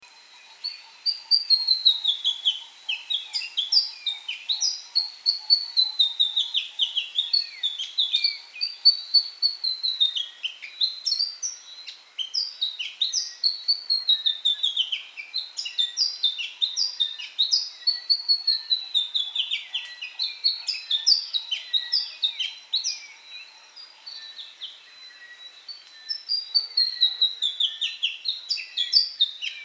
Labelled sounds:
Olive Sunbird (Cyanomitra olivacea)
- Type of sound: song
- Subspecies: olivacea
- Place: Dlinza Forest, Eshowe, South Africa
- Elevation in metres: 500
- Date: 2019-11-09 14:07